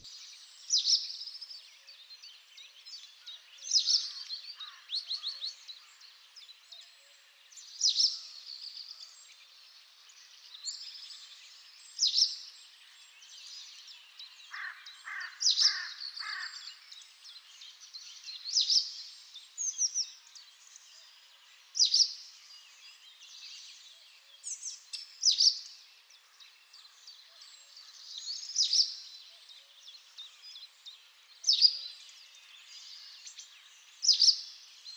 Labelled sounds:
White Wagtail (Motacilla alba)
- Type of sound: song
- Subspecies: alba
- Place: Arrondissement du Blanc (near Mézières-en-Brenne), Indre, Centre-Val de Loire, site de Bellebouche, France
- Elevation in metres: 110
- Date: 2021-06-16 06:42